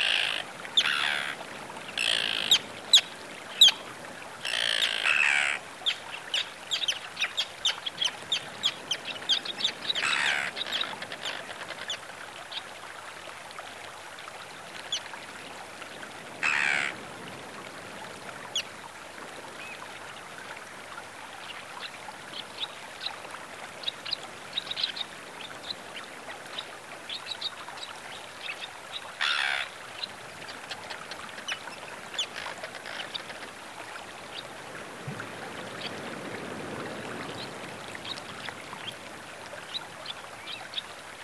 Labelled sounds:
Purple Sandpiper (Calidris maritima)
- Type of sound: call